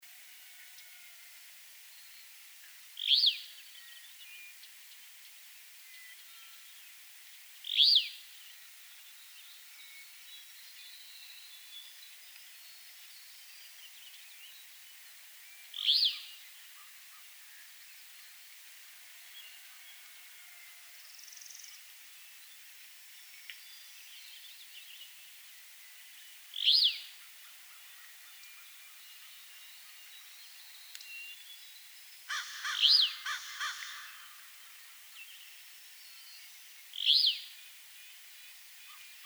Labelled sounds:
Alder Flycatcher (Empidonax alnorum)
- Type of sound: call, "zweeoo" call
- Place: Seawall, ME, United States
- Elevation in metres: 0
- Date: 2013-07-18 06:20